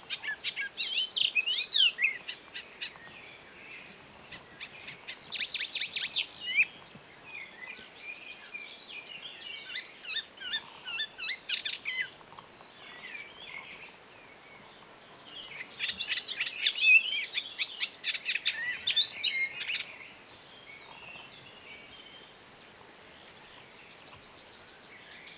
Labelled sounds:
Icterine Warbler (Hippolais icterina)
- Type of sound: song